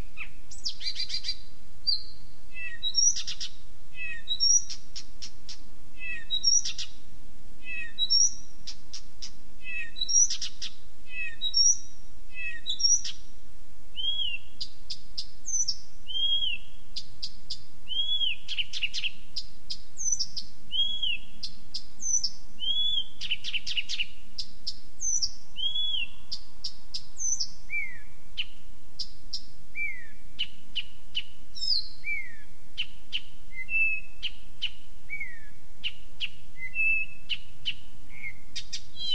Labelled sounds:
Blyth's Reed Warbler (Acrocephalus dumetorum)
- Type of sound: song